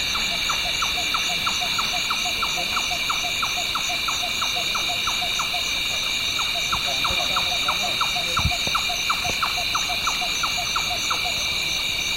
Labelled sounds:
Jungle Nightjar (Caprimulgus indicus)
- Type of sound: song
- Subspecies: indicus
- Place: Tamhini, Pune, India
- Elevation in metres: 600
- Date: 2011-03-15 20:29